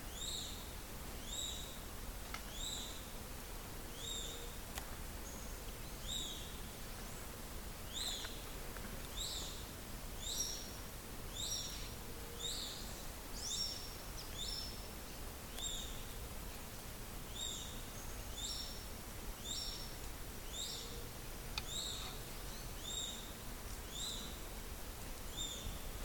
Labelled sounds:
White Hawk (Pseudastur albicollis)